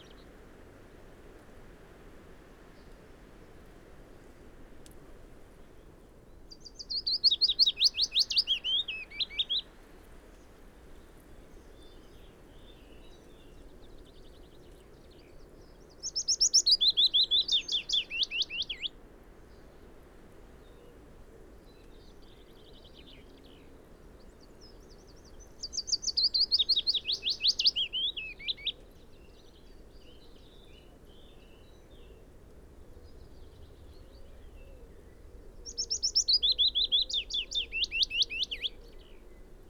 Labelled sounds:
Willow Warbler (Phylloscopus trochilus)
- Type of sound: song